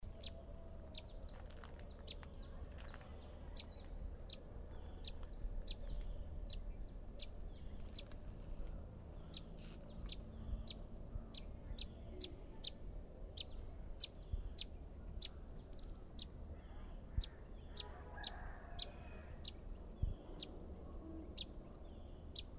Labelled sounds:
Tickell's Leaf Warbler (Phylloscopus affinis)
- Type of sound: call
- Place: Kodaikanal, Dindigul, Tamil Nadu, India
- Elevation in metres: 2100
- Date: 2017-12-26 09:00
- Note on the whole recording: this warbler use to come in one specific bush for foraging, but always make this call during foraging